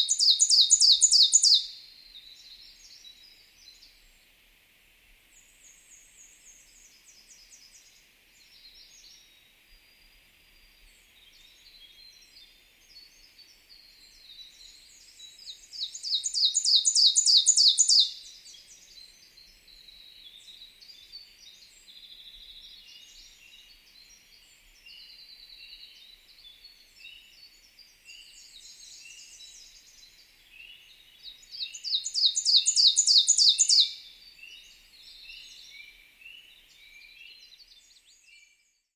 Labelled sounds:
Ovenbird (Seiurus aurocapilla)
- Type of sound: song